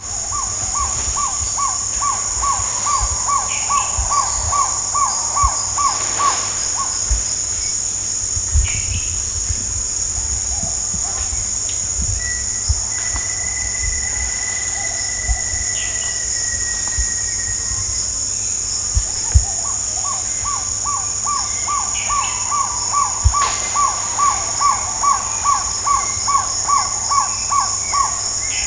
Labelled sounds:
Black-tailed Trogon (Trogon melanurus)
- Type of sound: call
- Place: Cocha Cashu Biological Station, Manu National Park, Peru
- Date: 2001-09-12
- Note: series of two bouts of calling. Habitat: Evergreen lowland forest, Flood plain forest. Ref: CC7B208